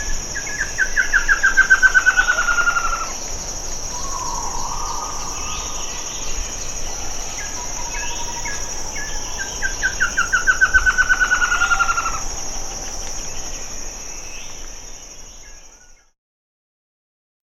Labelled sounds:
Scarlet-rumped Trogon (Harpactes duvaucelii)
- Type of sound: song